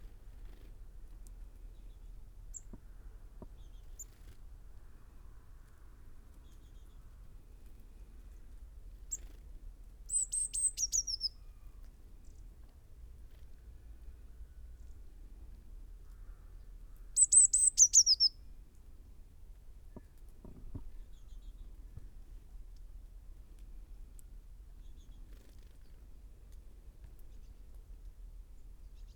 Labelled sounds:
Eurasian Blue Tit (Cyanistes caeruleus)
- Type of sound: call, song
- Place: Ryedale District (near West Heslerton), North Yorkshire, England, United Kingdom
- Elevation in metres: 170
- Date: 2017-01-18 08:15